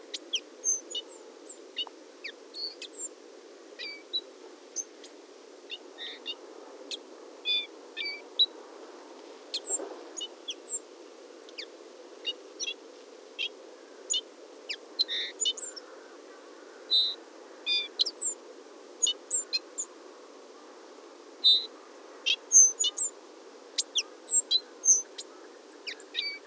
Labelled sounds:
Corsican Finch (Carduelis corsicana)